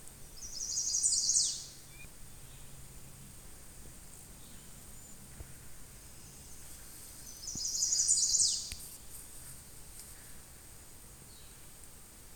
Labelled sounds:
Chestnut-sided Warbler (Setophaga pensylvanica)
- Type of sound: song
- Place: Les Laurentides Regional County Municipality (near Mont-Tremblant), Laurentides, Quebec, Canada
- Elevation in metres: 260
- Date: 2023-06-15 11:30